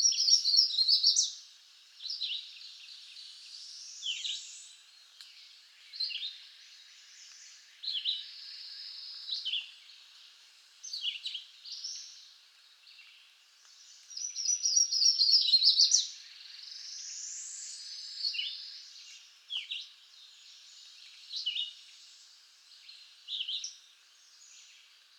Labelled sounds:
Yellow-throated Warbler (Setophaga dominica)
- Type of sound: song